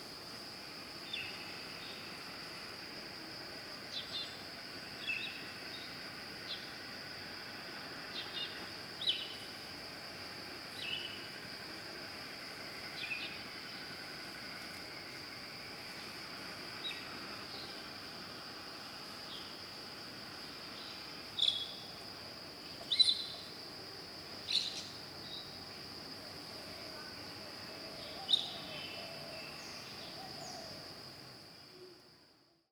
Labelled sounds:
Red-billed Starling (Spodiopsar sericeus)
- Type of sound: call